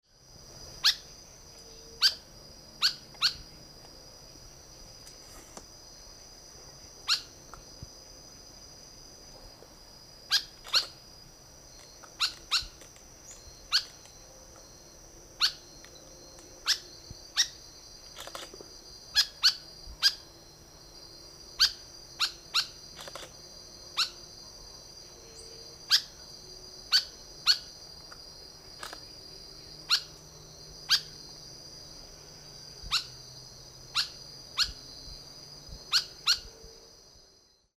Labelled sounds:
Pale-bellied Tyrant-Manakin (Neopelma pallescens)
- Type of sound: call
- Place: Assentamento Lagoa da Serra, Caiapônia-GO, Goiás, Brazil
- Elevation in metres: 700
- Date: 2015-06-04 19:30